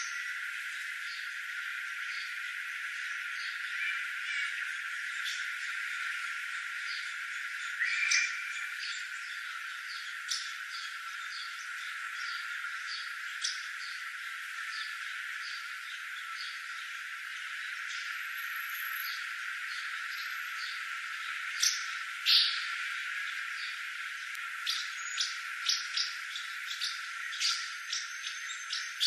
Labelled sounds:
Common House Martin (Delichon urbicum)